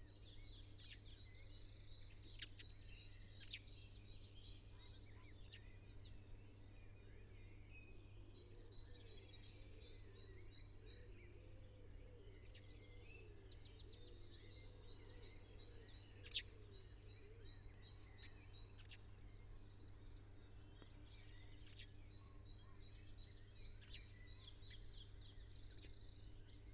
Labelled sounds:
Eurasian Wren (Troglodytes troglodytes)
- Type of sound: song